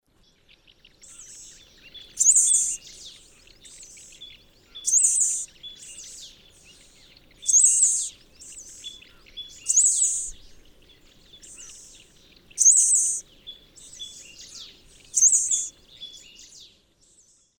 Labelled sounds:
Crimson-breasted Finch (Rhodospingus cruentus)
- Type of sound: song
- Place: Guayas: "Ecuasal", near Salinas, Santa Elena Peninsula, Ecuador
- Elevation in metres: 10